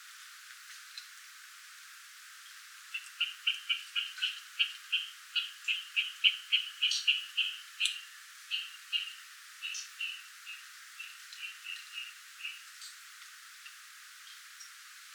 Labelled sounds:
Water Rail (Rallus aquaticus)
- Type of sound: flight call
- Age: adult
- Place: tuin Guus, Laplacestraat Amsterdam, Netherlands
- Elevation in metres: 0
- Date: 2022-06-09 02:29